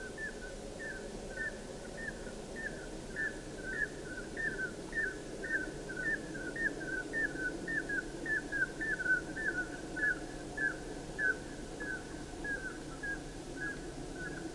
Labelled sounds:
Common Scoter (Melanitta nigra)
- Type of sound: nocturnal flight call